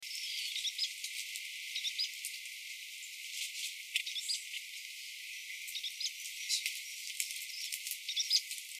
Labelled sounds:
Cuban Gnatcatcher (Polioptila lembeyei)
- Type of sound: call
- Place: Cayo Guillermo, Ciego de Avila, Cuba
- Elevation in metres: 5
- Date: 2011-02-16 15:12
- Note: Soft call as small flock moved by